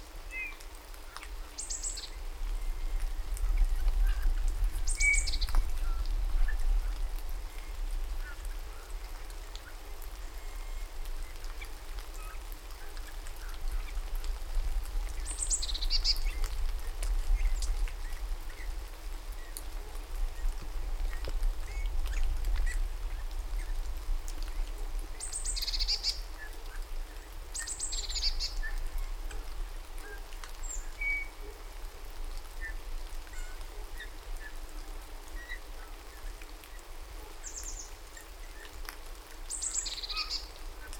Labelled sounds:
Eurasian Bullfinch (Pyrrhula pyrrhula)
- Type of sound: song